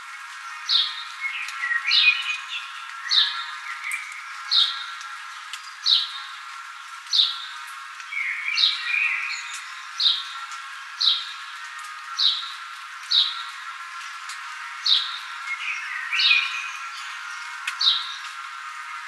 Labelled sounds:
House Sparrow (Passer domesticus)
- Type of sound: song